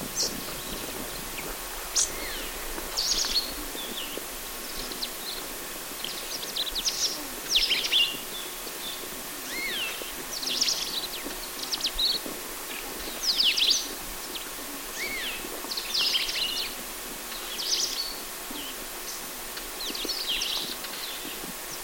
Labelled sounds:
Indian Robin (Copsychus fulicatus)
- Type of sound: song